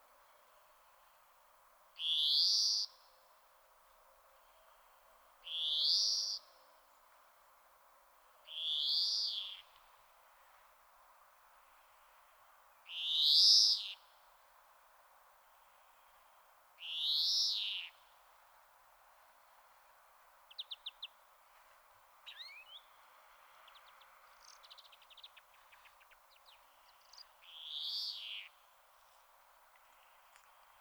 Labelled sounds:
European Greenfinch (Chloris chloris)
- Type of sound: song